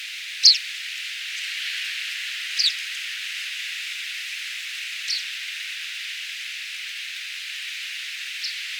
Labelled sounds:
Richard's Pipit (Anthus richardi)
- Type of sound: call
- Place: Baikal Ringing Station, Tankhoy, Irkutsk, Russian Federation
- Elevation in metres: 440
- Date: 2018-05-19 06:00